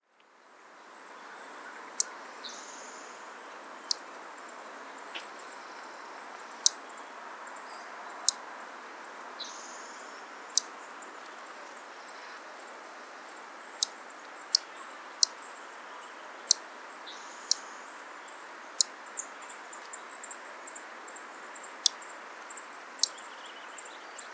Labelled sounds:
Dark-eyed Junco (Junco hyemalis)
- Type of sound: call
- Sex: female
- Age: adult
- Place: Cambria, San Luis Obispo County, California, United States
- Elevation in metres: 70
- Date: 2022-06-11 19:07
- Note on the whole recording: Female DEJU seen foraging along trail. Male singing in background. (iXY Röde cardioid stereo mic, iphone 5s, Voice Record Pro app)